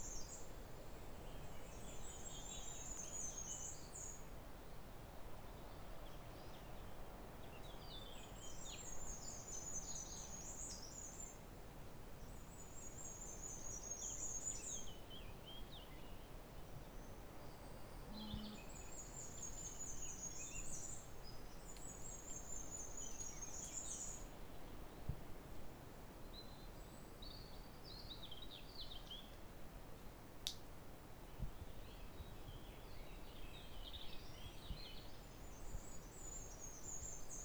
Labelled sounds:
Goldcrest (Regulus regulus)
- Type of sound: song